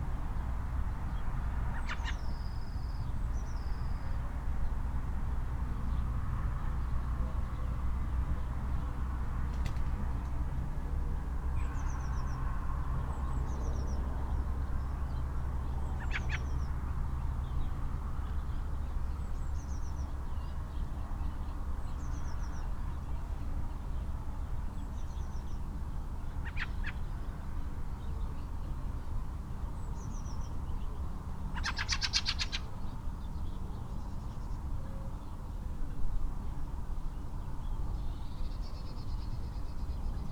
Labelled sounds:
Fieldfare (Turdus pilaris)
- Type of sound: call, flight call
- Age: adult
- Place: Ryedale District (near Helperthorpe), North Yorkshire, England, United Kingdom
- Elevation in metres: 80
- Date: 2023-01-22 09:21
- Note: Fieldfare call ... from unattended time edited extended recording ... background noise